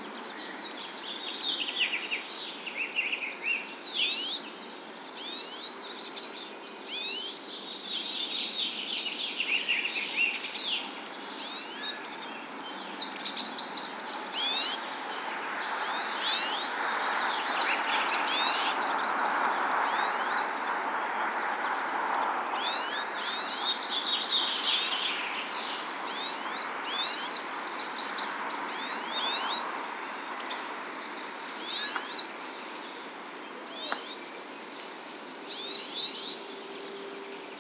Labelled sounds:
Pine Siskin (Spinus pinus)